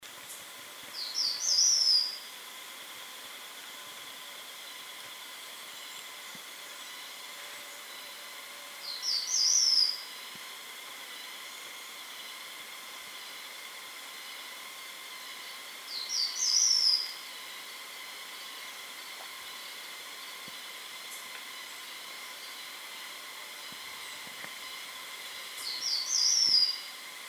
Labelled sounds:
Sulawesi Bush Warbler (Locustella castanea)
- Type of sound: song
- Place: Wolo, Kolaka Regency, South East Sulawesi, Indonesia
- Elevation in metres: 2030
- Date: 2018-09-20 11:11
- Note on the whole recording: Novel song type. This could be a new taxon. Playback experiments suggested that this taxon makes two song types, one of which is similar to those from other parts of Sulawesi, the other being this song. It is possible that the two song types are made by different members of a pair, but this requires confirmation